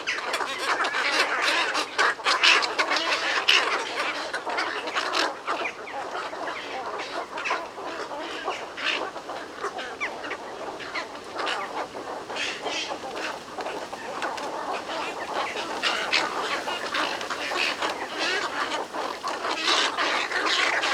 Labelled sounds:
Western Cattle Egret (Bubulcus ibis)